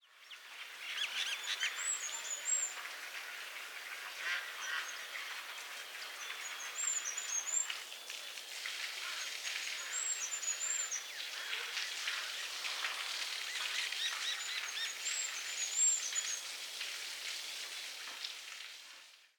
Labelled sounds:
Goldcrest (Regulus regulus)
- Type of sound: subsong
- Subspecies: tristis
- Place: Zeravshon Nature Reserve, Jomboy District, Samarkand Province, Uzbekistan
- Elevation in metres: 750
- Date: 2024-02-15 09:00